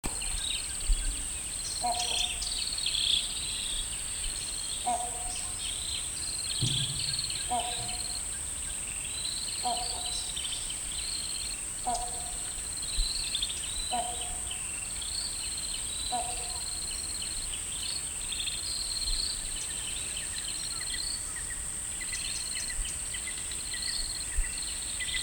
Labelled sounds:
Great Hornbill (Buceros bicornis)
- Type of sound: call, song
- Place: Kaeng Krachan National Park, Ban Krang, KM 15-18, Phetchaburi, Thailand
- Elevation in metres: 320
- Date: 2019-01-07 06:00